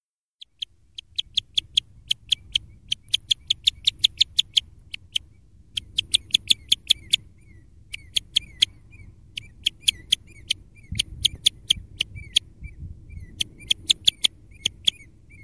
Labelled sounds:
Pied Avocet (Recurvirostra avosetta)
- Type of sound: call
- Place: Hyères, Var, Provence-Alpes-Côte d'Azur, France
- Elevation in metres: 0
- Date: 2015-05-25 11:00
- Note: call of chick